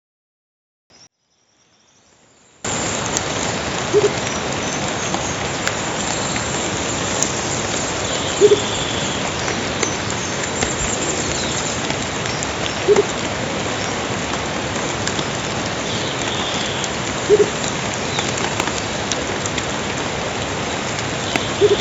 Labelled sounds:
Andean Motmot (Momotus aequatorialis)
- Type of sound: song
- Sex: male
- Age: adult
- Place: Ibague, Tolima, Colombia
- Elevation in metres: 2900
- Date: 2023-05-13 07:30